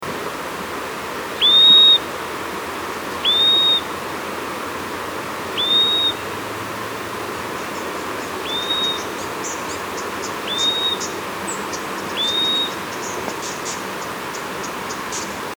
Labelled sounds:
Beautiful Firetail (Stagonopleura bella)
- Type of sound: call, song
- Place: Latrobe, Latrobe Council, Tasmania, Australia
- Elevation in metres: 10
- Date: 2020-06-02 10:00